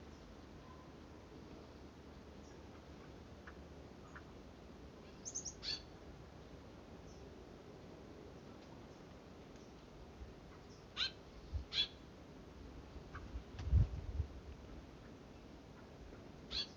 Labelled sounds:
Austral Thrush (Turdus falcklandii)